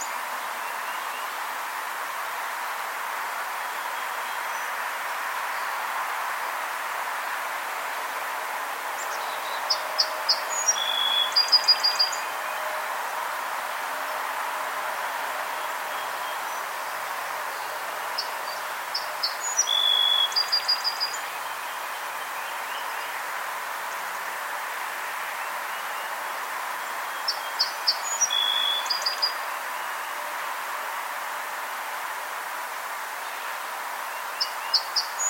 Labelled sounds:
Song Sparrow (Melospiza melodia)
- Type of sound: song